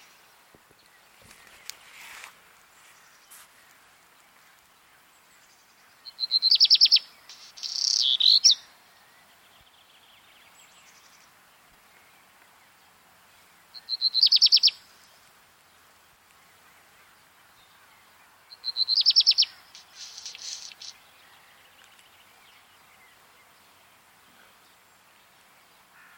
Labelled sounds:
Black Redstart (Phoenicurus ochruros)